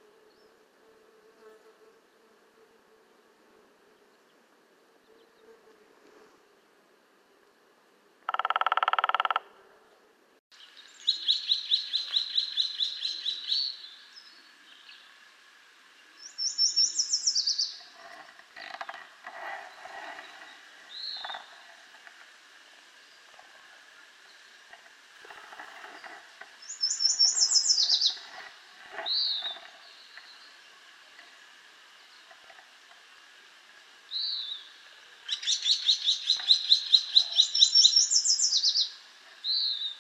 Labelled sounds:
Nuttall's Woodpecker (Dryobates nuttallii)